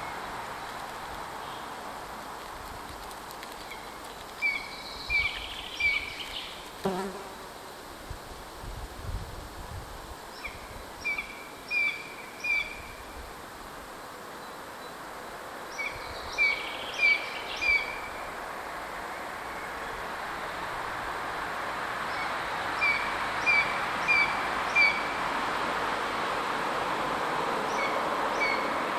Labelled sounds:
Common Buzzard (Buteo buteo)
- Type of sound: alarm call